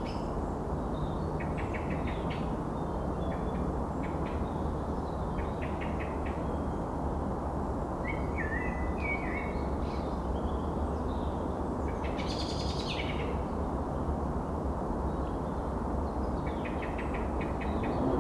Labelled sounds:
Common Blackbird (Turdus merula)
- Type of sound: song